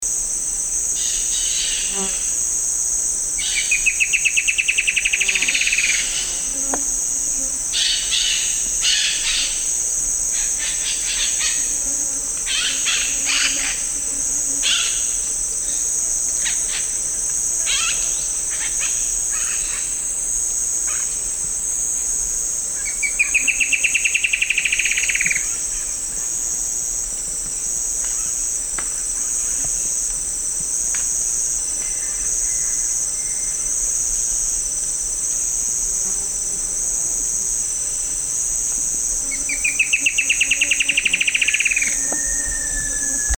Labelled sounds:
Pygmy Antwren (Myrmotherula brachyura)
- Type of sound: song
- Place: Puerto Rico, Manuripi, Pando Department, Bolivia
- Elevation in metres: 170
- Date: 2019-08-09 17:06